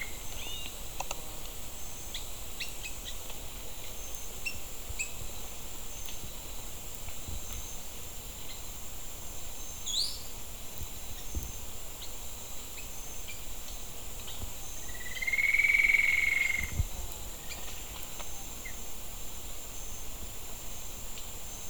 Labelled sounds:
Pink-throated Becard (Pachyramphus minor)
- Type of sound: call